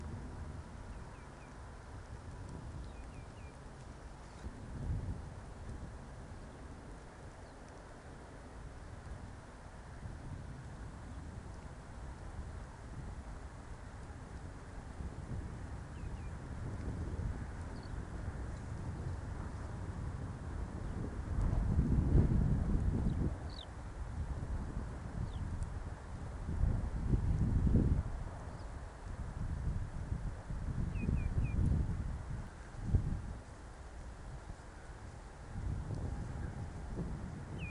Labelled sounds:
Common Greenshank (Tringa nebularia)
- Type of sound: flight call
- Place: Hochfläche östlich Hochdorf an der Enz bei Ludwigsburg, Baden-Württemberg, Germany
- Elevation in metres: 340
- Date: 2017-08-23 10:00
- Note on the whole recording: Calls during migration